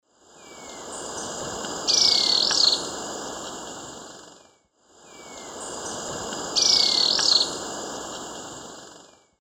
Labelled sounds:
Ecuadorian Tyrannulet (Phylloscartes gualaquizae)
- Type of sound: song
- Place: Napo: 3 km NW Guagua Sumaco, Ecuador
- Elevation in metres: 1260